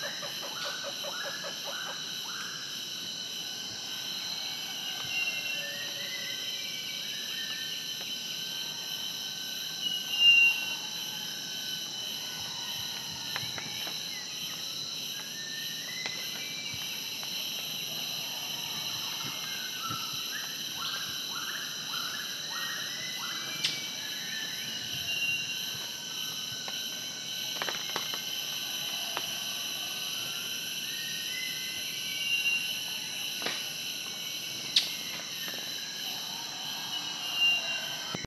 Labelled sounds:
Rufous-winged Philentoma (Philentoma pyrhoptera)
- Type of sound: song